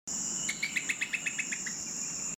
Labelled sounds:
White-cheeked Tody-Flycatcher (Poecilotriccus albifacies)
- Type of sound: song
- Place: tambopata jungle lodge, Peru
- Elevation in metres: 200
- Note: not seen. 99% certain